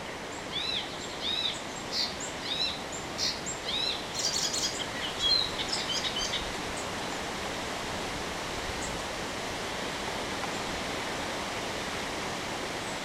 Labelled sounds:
Icterine Warbler (Hippolais icterina)